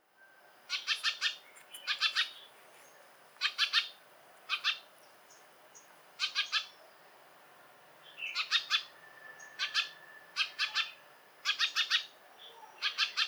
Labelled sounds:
Eurasian Tree Sparrow (Passer montanus)
- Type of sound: call
- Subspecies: malaccensis
- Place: Luang Prabang, Luang Prabang Province, Laos
- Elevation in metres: 300
- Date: 2020-09-16 07:30
- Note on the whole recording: Alarm call, or parent with juv.?